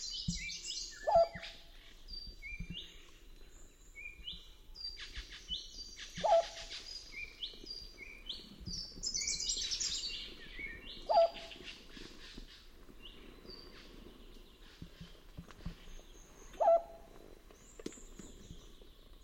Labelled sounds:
Rufous-headed Ground Roller (Atelornis crossleyi)
- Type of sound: song
- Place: Alaotra-Mangoro, Toamasina Province, Madagascar
- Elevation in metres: 1100
- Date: 2017-11-06 07:30